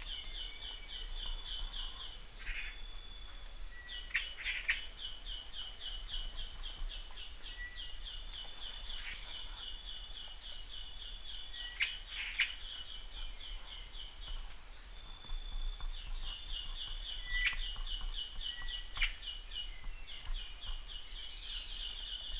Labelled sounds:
Rwenzori Batis (Batis diops)
- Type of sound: call